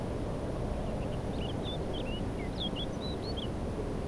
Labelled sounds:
Eurasian Blackcap (Sylvia atricapilla)
- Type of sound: nocturnal flight call, song
- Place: Marki, Wołomin County, Masovian Voivodeship, Poland
- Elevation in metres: 80
- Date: 2020-04-09 00:30